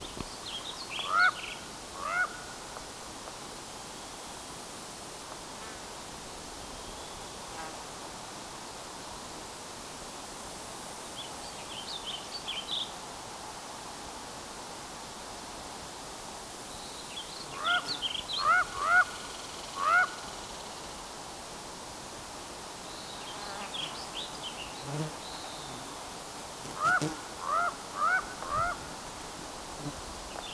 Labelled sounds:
Northern Raven (Corvus corax)
- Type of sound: call
- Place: Fire Brand Pass trail, GNP, Glacier County, Montana, United States
- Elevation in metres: 1600
- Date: 2017-06-25 12:36